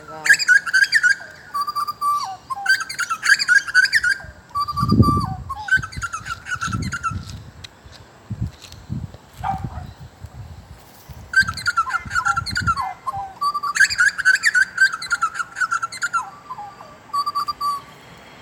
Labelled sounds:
Grey Butcherbird (Cracticus torquatus)
- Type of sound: song
- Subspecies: torquatus
- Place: Clontarf Environment Reserve, Moreton Bay Region, Queensland, Australia
- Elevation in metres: 0
- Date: 2020-02-22 13:14
- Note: Two young adult birds singing; perhaps practising song